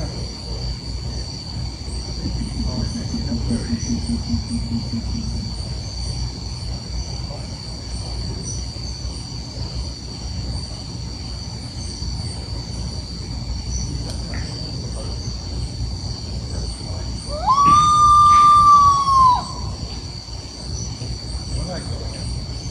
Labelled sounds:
Philippine Eagle-Owl (Bubo philippensis)
- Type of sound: call